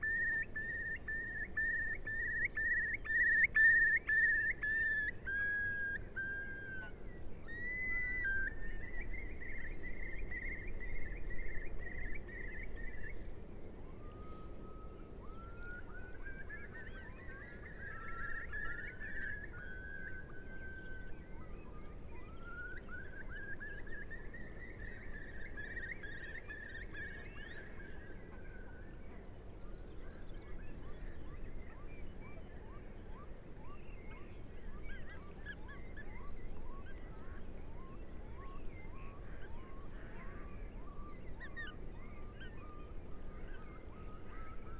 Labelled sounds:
Eurasian Curlew (Numenius arquata)
- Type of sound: call, song
- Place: Dervaig, Argyll and Bute, Scotland, United Kingdom
- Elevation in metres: 0
- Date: 2015-04-12 05:41
- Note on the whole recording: Curlew song and call ... not filtered ... parabolic ... blustery